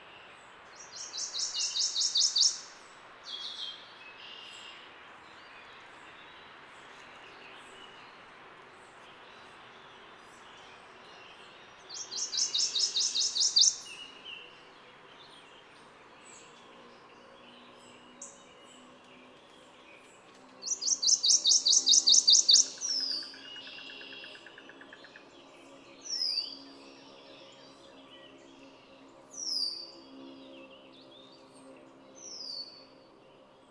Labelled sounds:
Prothonotary Warbler (Protonotaria citrea)